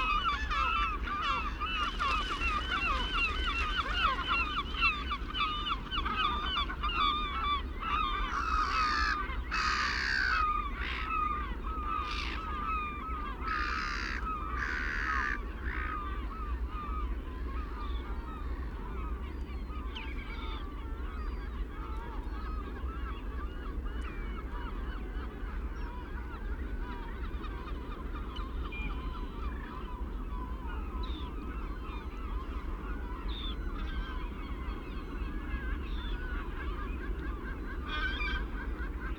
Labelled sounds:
Black-headed Gull (Chroicocephalus ridibundus)